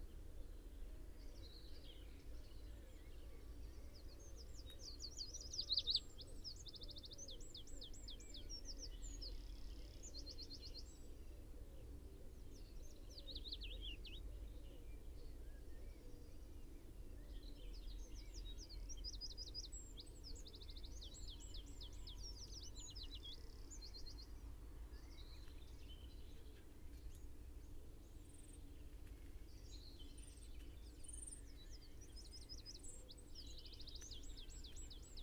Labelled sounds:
Willow Warbler (Phylloscopus trochilus)
- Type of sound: song